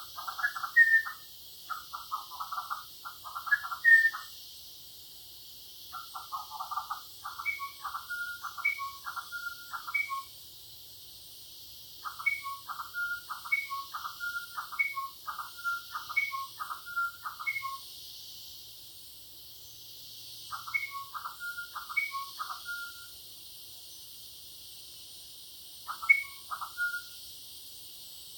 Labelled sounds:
Song Wren (Cyphorhinus phaeocephalus)